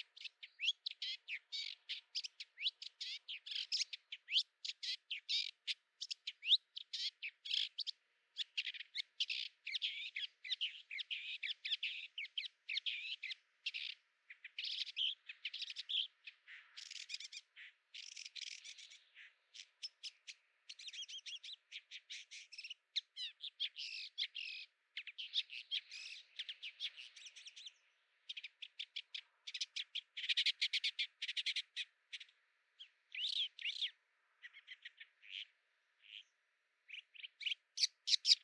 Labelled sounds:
Woodchat Shrike (Lanius senator)
- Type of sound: song